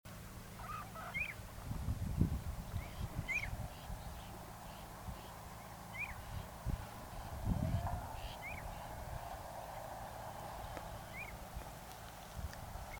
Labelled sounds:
Rufous-tailed Lark (Ammomanes phoenicura)
- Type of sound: song
- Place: naghnath road 110 amreli gujarat india, India
- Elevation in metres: 12
- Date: 2011-01-08